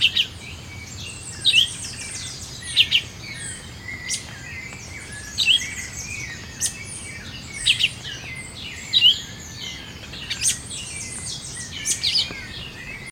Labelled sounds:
Lemon-rumped Tanager (Ramphocelus icteronotus)
- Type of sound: dawn song